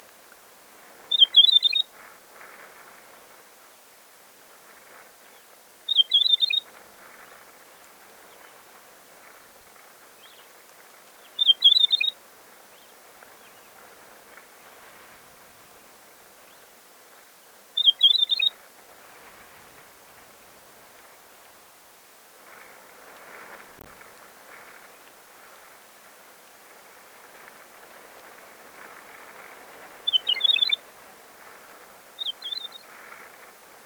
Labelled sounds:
Large-billed Lark (Galerida magnirostris)
- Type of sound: song
- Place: Tanqwa Karoo, South Africa
- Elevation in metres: 440
- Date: 2017-11-20 06:30